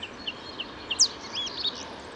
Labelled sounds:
Marsh Tit (Poecile palustris)
- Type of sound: call
- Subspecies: dresseri
- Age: adult
- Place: Newcastleton, Scottish Borders, Scotland, United Kingdom
- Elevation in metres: 100
- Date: 2024-03-04 10:00
- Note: Single high-pitched call of an individual from a resident pair